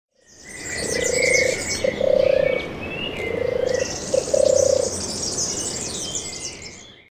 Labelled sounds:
European Turtle Dove (Streptopelia turtur)
- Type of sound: song
- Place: Viernheimer Heide, Lampertheim, Hessen, Germany
- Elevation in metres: 100
- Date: 2010-04-29 15:45
- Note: Bird singing from within a cluster of young pines on the edge of a large clearing in a dry pine forest. Recording equipment: Telinga pro 7 Stereo Dat mic, Tascam HD P2